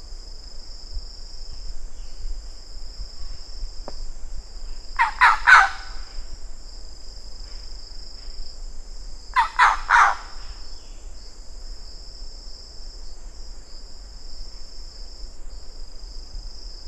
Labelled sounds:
Red-throated Caracara (Ibycter americanus)
- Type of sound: song